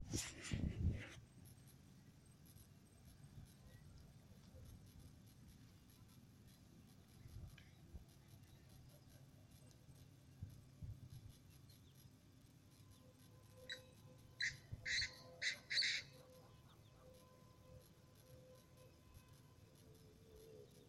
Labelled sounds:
Painted Francolin (Francolinus pictus)
- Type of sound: call
- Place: Hubballi, Dharwad, Karnataka, India
- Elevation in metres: 650
- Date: 2017-09-09 05:30